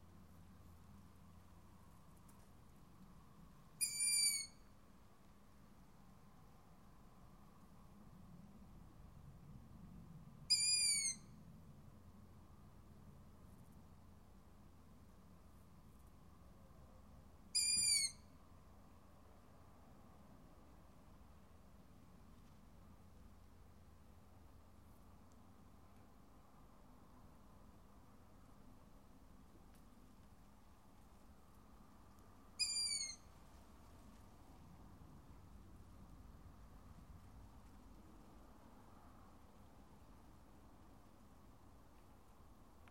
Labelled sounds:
Long-eared Owl (Asio otus)
- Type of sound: call